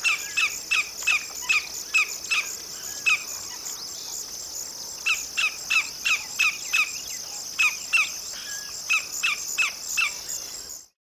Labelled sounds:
Greater Yellowlegs (Tringa melanoleuca)
- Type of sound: call